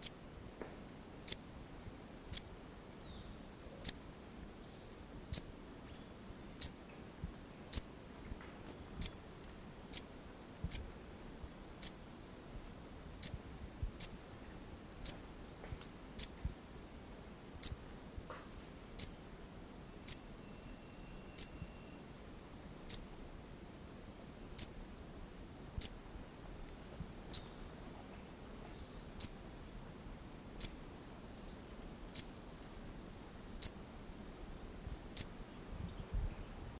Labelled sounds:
Black-capped Pygmy Tyrant (Myiornis atricapillus)
- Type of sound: call